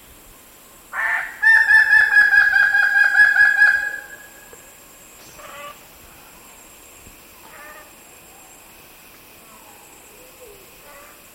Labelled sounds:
Lesser Bird-of-paradise (Paradisaea minor)
- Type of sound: song